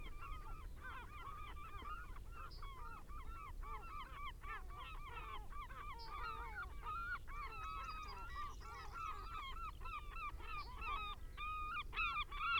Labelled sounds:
European Herring Gull (Larus argentatus)
- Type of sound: call, flight call
- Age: adult
- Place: Ryedale District (near East Lutton), North Yorkshire, England, United Kingdom
- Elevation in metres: 90
- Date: 2021-04-17 07:32
- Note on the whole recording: Herring gull ... dpa 4060s in parabolic to MixPre3 ... not edited ... background noise